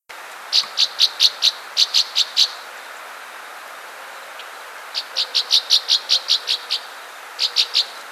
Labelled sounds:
Northern Rough-winged Swallow (Stelgidopteryx serripennis)
- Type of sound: call
- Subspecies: psammochroa
- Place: South Llano River State Park, Junction, Kimble, Texas, United States
- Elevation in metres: 550
- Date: 2011-03-15 19:42
- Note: calling birds sitting on tree limb high pass filtered below 1KHz